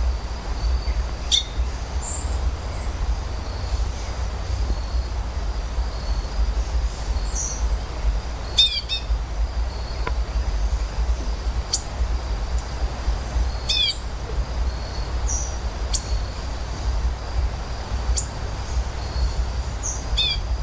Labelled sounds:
Orange-bellied Euphonia (Euphonia xanthogaster)
- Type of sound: call